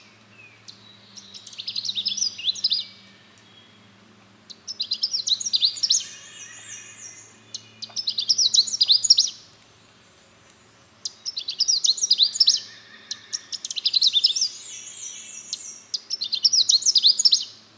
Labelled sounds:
Canada Warbler (Cardellina canadensis)
- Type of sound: song
- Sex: male
- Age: adult
- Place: Lancy Brook Wetlands Brookline / Mason, Hillsborough County, New Hampshire, United States
- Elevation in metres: 110
- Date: 2021-06-20 10:30